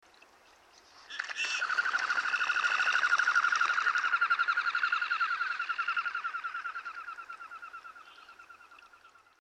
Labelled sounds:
Common Goldeneye (Bucephala clangula)
- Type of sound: flight call, wing noise
- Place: Mellanö, Eckerö, Ålands landsbygd, Finland
- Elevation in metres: 0
- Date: 1994-04-07 07:00